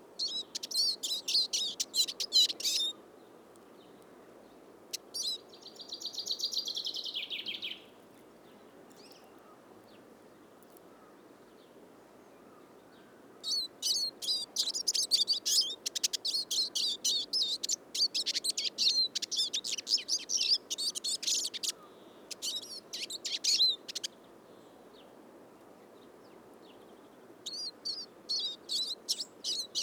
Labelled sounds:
Eurasian Siskin (Spinus spinus)
- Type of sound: song